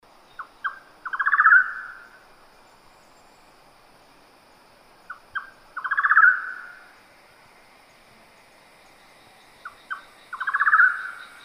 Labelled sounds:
Golden-naped Barbet (Psilopogon pulcherrimus)
- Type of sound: song
- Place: Mount Kinabalu, Sabah, Borneo, Malaysia
- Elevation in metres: 3600
- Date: 2008-07-04